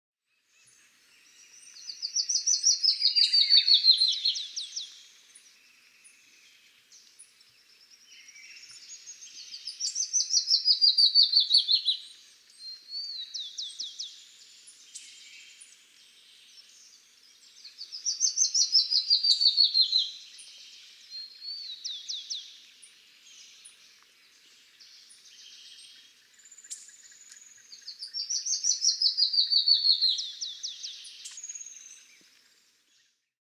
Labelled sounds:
Pale-legged Warbler (Myiothlypis signata)